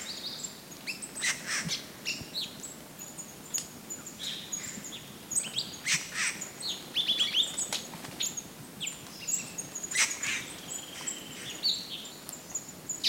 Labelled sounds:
Thick-billed Euphonia (Euphonia laniirostris)